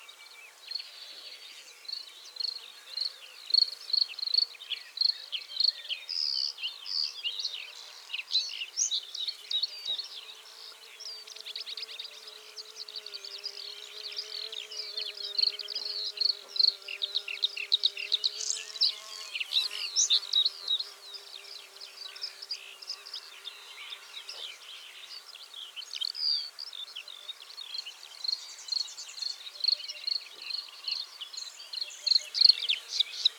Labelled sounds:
Bluethroat (Luscinia svecica)
- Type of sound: song
- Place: Les Fosses, Deux-Sèvres, Nouvelle-Aquitaine, France
- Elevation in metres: 60
- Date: 2019-05-05 09:00